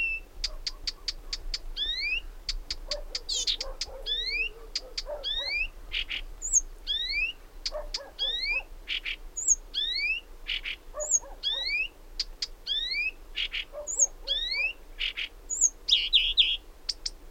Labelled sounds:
Blyth's Reed Warbler (Acrocephalus dumetorum)
- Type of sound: song